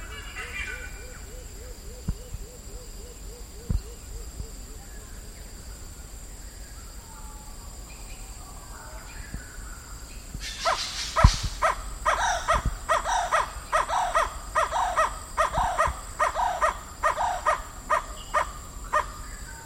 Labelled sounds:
Spangled Kookaburra (Dacelo tyro)